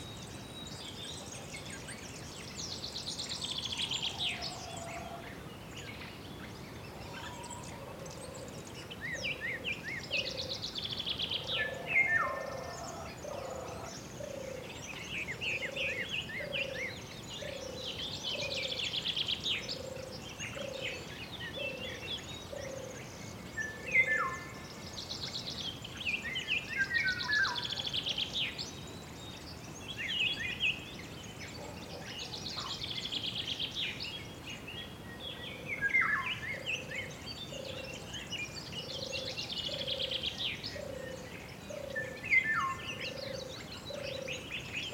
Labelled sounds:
Eurasian Golden Oriole (Oriolus oriolus)
- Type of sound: song